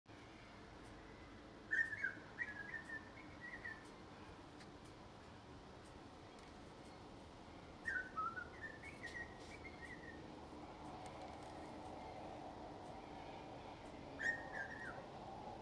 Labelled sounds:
Grey Butcherbird (Cracticus torquatus)
- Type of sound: dawn song
- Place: Woy Woy Memorial park (near Woy Woy), Central Coast Council, New South Wales, Australia
- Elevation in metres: 0
- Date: 2020-08-24 06:00